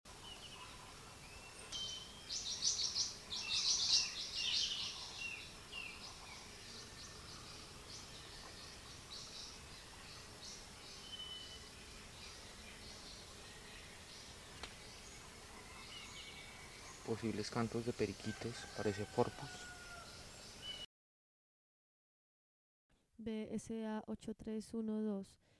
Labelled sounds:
Spectacled Parrotlet (Forpus conspicillatus)
- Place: Vereda Los Bohíos, Hacienda Tintiná, Cuenca río Tapias, Guadual y borde de cañada, Colombia
- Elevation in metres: 830
- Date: 2002-03-02